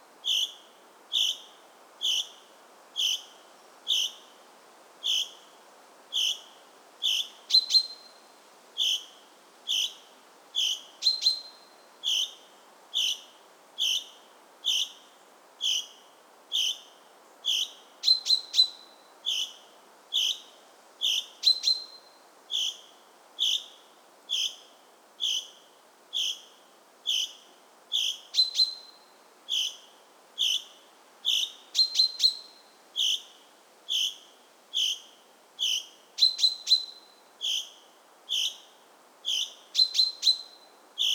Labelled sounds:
Common Chaffinch (Fringilla coelebs)